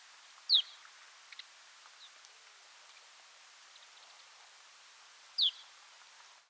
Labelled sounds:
Lapland Longspur (Calcarius lapponicus)
- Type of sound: call
- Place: Indre Kiberg, Vardø kommune, Finnmark, Norway
- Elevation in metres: 0
- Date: 2019-08-24 09:00